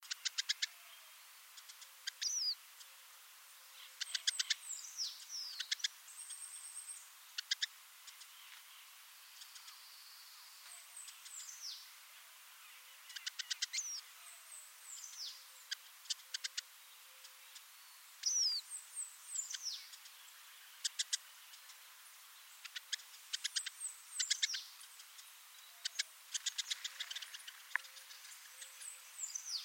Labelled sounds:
Antillean Siskin (Spinus dominicensis)
- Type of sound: call
- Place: El Aceitellar, Pedernales, Dominican Republic
- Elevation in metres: 950
- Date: 2016-03-18 07:30